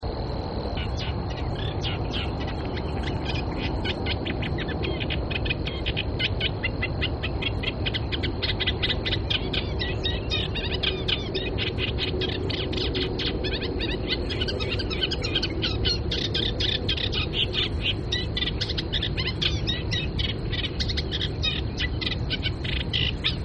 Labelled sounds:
Eurasian Reed Warbler (Acrocephalus scirpaceus)
- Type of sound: song
- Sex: male
- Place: Salreu, Estarreja, Aveiro, Portugal
- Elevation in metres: 0
- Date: 2019-04-17 07:30